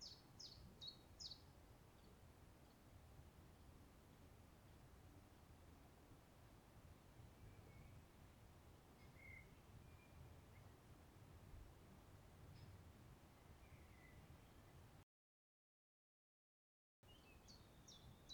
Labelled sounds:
Common Chiffchaff (Phylloscopus collybita)